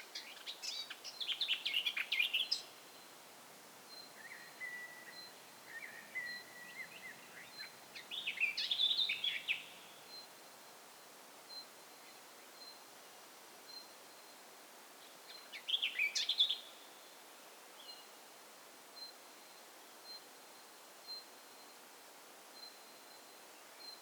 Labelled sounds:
Hume's Whitethroat (Curruca althaea)
- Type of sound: song